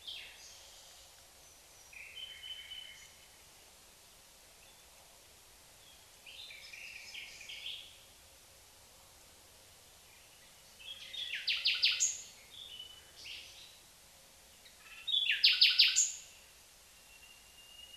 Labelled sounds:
Common Nightingale (Luscinia megarhynchos)
- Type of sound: song